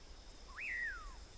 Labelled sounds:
Pauraque (Nyctidromus albicollis)
- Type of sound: Call
- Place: TCU Research Station, Costa Rica
- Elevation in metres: 700
- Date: 2011-03-15 05:40
- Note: Pre -dawn, perched on grassy road